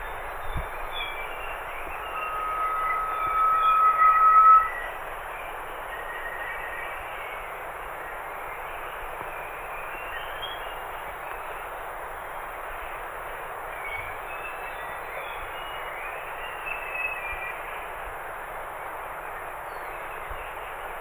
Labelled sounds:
Black-crowned Pitta (Erythropitta ussheri)
- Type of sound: song
- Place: Borneo Rainforest Lodge, Danum Valley, Sabah, Borneo, Malaysia
- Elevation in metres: 170
- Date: 2015-11-14 09:30